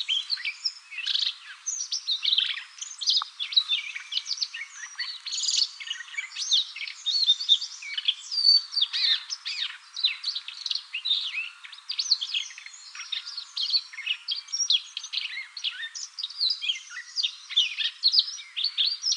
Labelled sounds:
Siberian Rubythroat (Calliope calliope)